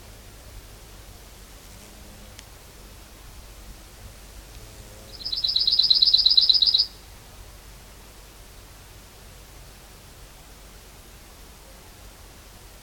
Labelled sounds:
Cirl Bunting (Emberiza cirlus)
- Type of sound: song